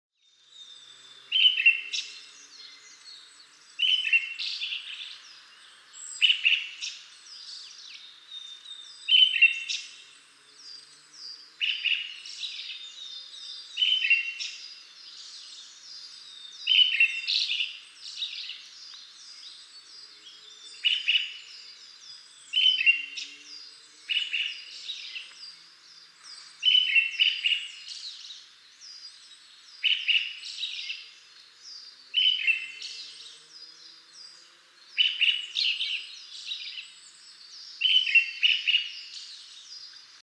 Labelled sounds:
Brown-headed Thrush (Turdus chrysolaus)
- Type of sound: song
- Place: Mount Fuji east side, Japan
- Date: 2015-05-20 9:00